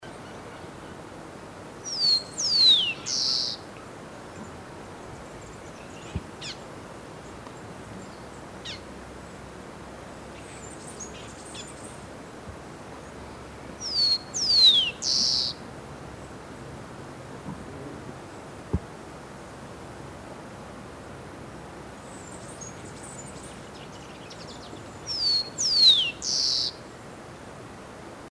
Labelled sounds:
Rufous-collared Sparrow (Zonotrichia capensis)
- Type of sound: song
- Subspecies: costaricensis
- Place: Zamora-Chinchipe: Reserva Tapichalaca, Ecuador
- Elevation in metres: 2500
- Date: 2005-08-30 13:00